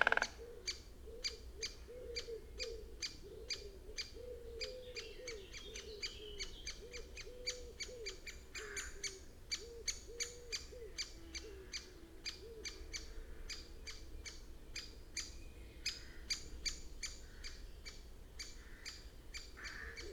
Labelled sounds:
Great Spotted Woodpecker (Dendrocopos major)